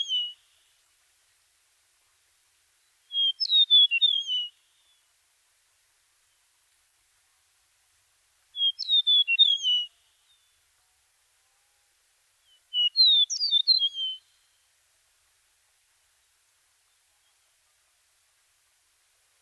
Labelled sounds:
Eastern Meadowlark (Sturnella magna)